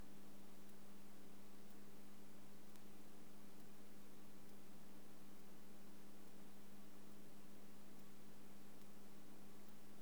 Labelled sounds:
Sierra Nevadan Pygmy Wart-biter (Ctenodecticus major)
- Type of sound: calling song
- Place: Granada, Sierra Nevada, southern slope, Spain
- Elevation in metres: 2300
- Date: 1984-08-26